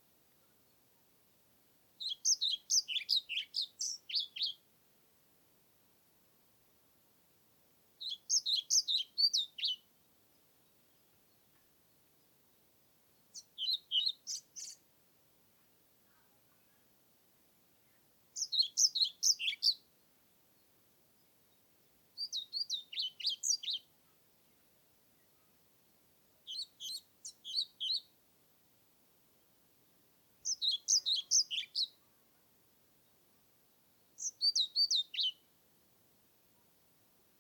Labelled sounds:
European Pied Flycatcher (Ficedula hypoleuca)
- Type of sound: song